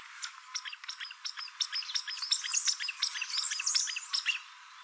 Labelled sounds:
Groove-billed Ani (Crotophaga sulcirostris)
- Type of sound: call?
- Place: Peru Jaen, Cajamarca, Peru
- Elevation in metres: 500
- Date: 2006-07-23 16:30